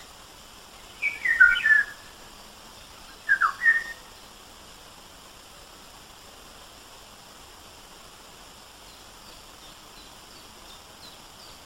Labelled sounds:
Eurasian Golden Oriole (Oriolus oriolus)
- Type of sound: song